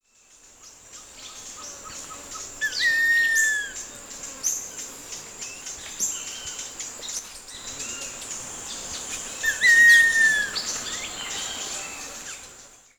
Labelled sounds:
Cinnamon Attila (Attila cinnamomeus)
- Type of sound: call
- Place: Reserva Natural Playa Guio, San José del Guaviare, Guaviare, Colombia
- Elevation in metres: 180
- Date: 2013-07-02 10:35
- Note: ID accurancy: 100%. Habitat: Second growth lowland forest. Code: 1082. TASCAM DR 100 MKII with internal mic